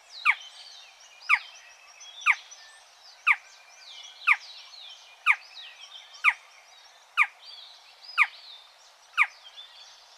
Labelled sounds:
Junin Tapaculo (Scytalopus gettyae)